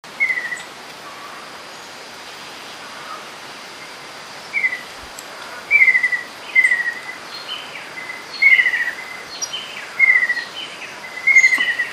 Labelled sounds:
Black-fronted Nunbird (Monasa nigrifrons)
- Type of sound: song
- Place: Porto Franco, Maranhão Ecopousada Brasil, Brazil
- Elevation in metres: 280
- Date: 2018-07-11 9:48